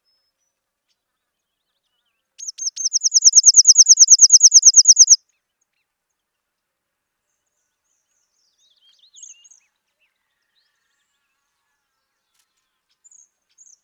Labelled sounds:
Mouse-colored Penduline Tit (Anthoscopus musculus)
- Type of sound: song